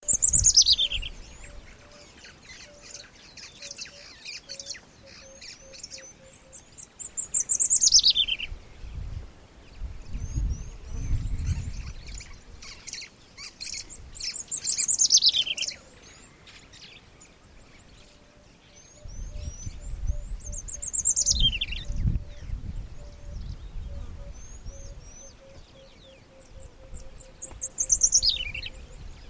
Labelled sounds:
Pink-breasted Lark (Calendulauda poecilosterna)
- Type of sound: song
- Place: Buffalo Springs and Samburu Reserves, Isiolo, Kenya
- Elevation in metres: 850
- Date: 2015-04-04 11:00